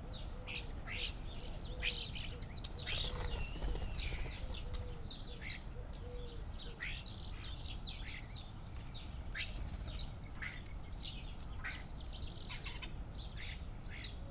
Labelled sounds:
Common Starling (Sturnus vulgaris)
- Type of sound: call